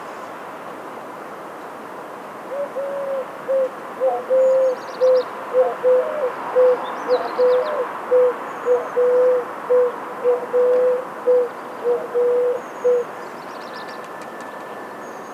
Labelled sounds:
Eurasian Collared Dove (Streptopelia decaocto)
- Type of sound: song
- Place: Montpellier, Hérault, Occitanie, France
- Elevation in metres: 30
- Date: 2020-04-10 08:21
- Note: LS12 + Sennheiser ME66. Raw recording